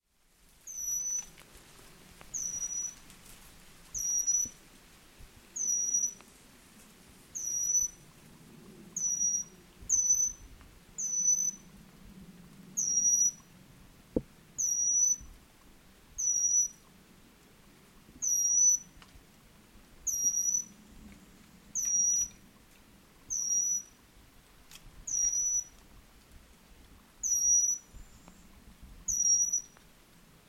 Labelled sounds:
White-crowned Forktail (Enicurus leschenaulti)
- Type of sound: call
- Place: Shangrao Shi, Jiangxi Sheng, China
- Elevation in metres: 140
- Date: 2017-12-21 14:30
- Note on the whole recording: Calling close by, on forest edge and near dry stream bed